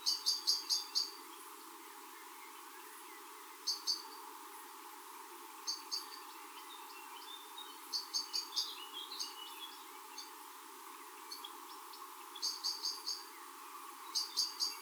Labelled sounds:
Common Blackbird (Turdus merula)